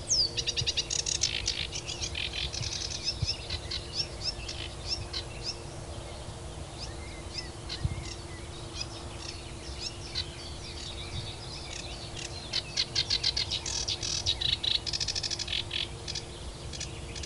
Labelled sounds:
Sedge Warbler (Acrocephalus schoenobaenus)
- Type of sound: song